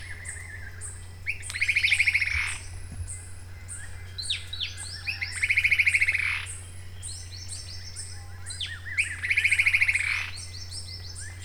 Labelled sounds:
Brown-rumped Foliage-gleaner (Automolus melanopezus)
- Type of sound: song
- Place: CICRA, Madre de Dios, PE, Peru
- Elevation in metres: 350
- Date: 2006-08-20 05:40
- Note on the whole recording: Habitat: Bamboo. Weather: Clear, humid. Perch height: 4m. Distance to observer: 8m. Id-ed by: Voice. Sex of main vocalizer: ?. Number vocalizing: 1